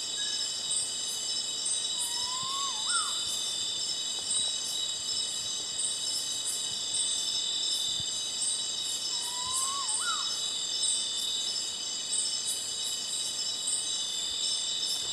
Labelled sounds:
Gould's Frogmouth (Batrachostomus stellatus)
- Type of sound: song